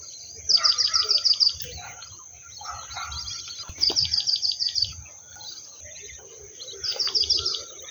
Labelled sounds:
Yellow-bellied Prinia (Prinia flaviventris)
- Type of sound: call
- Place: North 24 Parganas (near Kolkata), Presidency Division, West Bengal, India
- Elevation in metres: 10
- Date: 2023-03-22 17:30